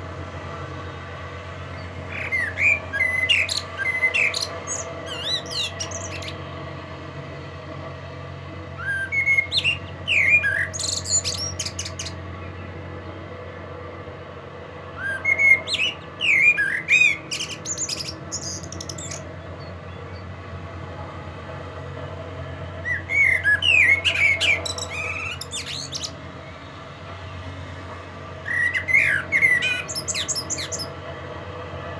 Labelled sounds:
Common Blackbird (Turdus merula)
- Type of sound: song